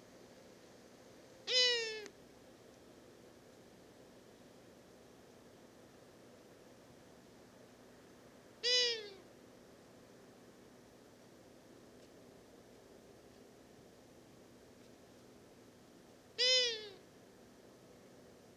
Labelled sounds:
Long-eared Owl (Asio otus)